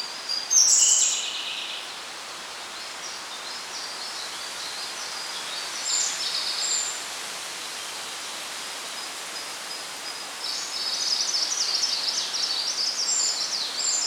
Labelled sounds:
Common Chiffchaff (Phylloscopus collybita)
- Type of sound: song